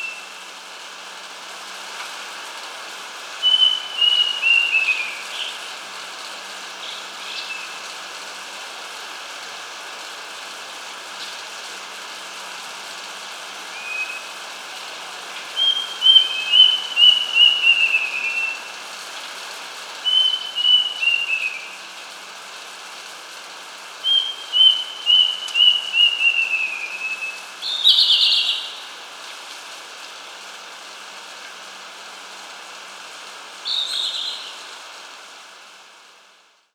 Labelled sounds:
Plaintive Cuckoo (Cacomantis merulinus)